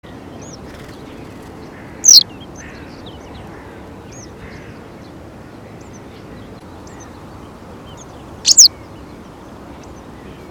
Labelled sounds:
Western Yellow Wagtail (Motacilla flava)
- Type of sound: call
- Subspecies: flava
- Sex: male
- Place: Cheboksary, gorod Cheboksary, Chuvashia, Russian Federation
- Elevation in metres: 150
- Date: 2015-05-31 05:30